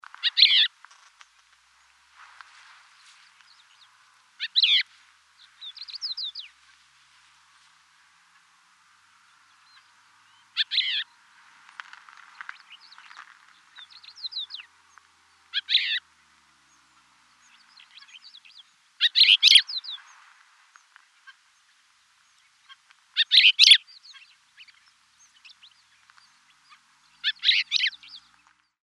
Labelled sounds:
Thekla's Lark (Galerida theklae)
- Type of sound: call
- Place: Sanetti Plateau, Bale mountains, Ethiopia
- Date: 2015-12-10 8:00